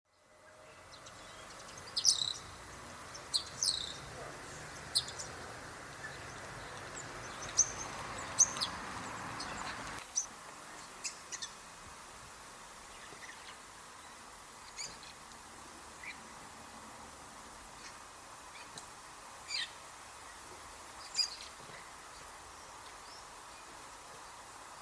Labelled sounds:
Spotless Starling (Sturnus unicolor)
- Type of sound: song
- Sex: male
- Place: São Victor (near Braga), Braga, Braga, Portugal
- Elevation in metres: 220
- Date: 2021-07-27 19:24